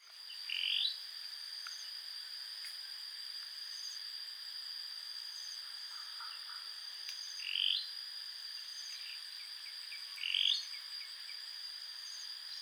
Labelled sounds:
Dark-necked Tailorbird (Orthotomus atrogularis)
- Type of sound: song
- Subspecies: nitidus
- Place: Phou Phanang (Tun Wealth), Vientiane Prefecture, Laos
- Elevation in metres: 180
- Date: 2020-05-08 08:30